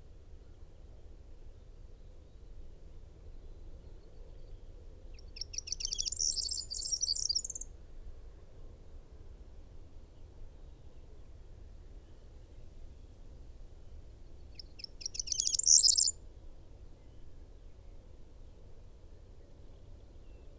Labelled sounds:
Corn Bunting (Emberiza calandra)
- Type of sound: song